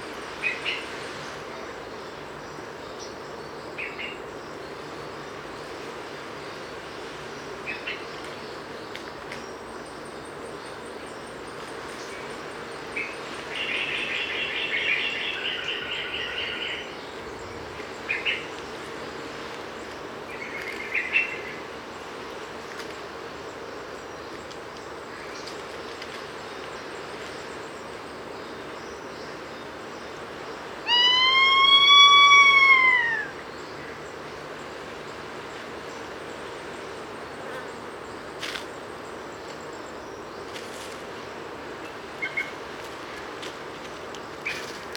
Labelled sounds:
Philippine Megapode (Megapodius cumingii)
- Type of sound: song